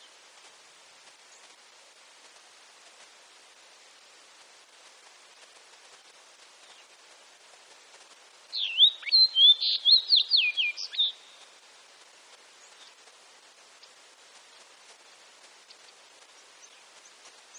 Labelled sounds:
Red Fox Sparrow (Passerella iliaca)